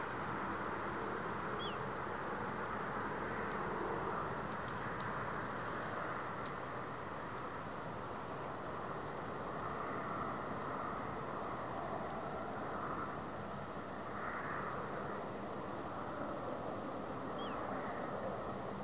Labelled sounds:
Little Ringed Plover (Charadrius dubius)
- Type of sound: nocturnal flight call
- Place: Hachmühlen, Niedersachsen, Germany
- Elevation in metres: 110
- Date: 2021-04-20 23:11